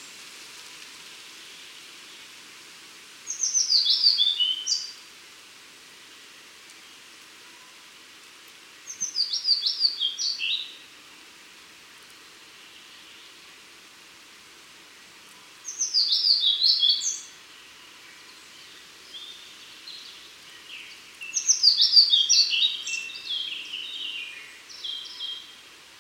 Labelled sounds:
European Pied Flycatcher (Ficedula hypoleuca)